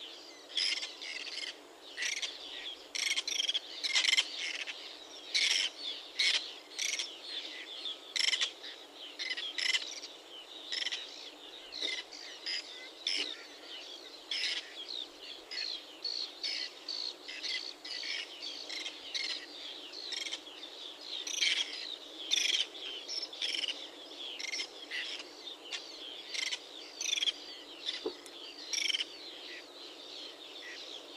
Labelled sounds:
Whiskered Tern (Chlidonias hybrida)